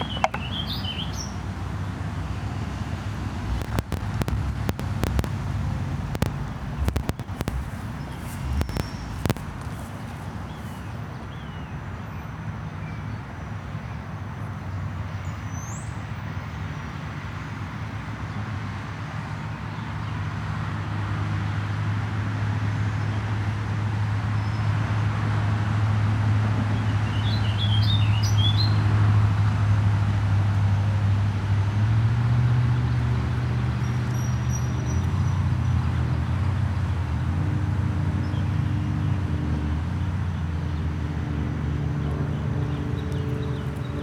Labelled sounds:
Warbling Vireo (Vireo gilvus)
- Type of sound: call, song
- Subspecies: gilvus
- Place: 10 (near Bossier City), Bossier Parish, Louisiana, United States
- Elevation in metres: 50
- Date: 2015-05-30 08:32
- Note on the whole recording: Fol XC322016. Noisy. Slightly after, male farther north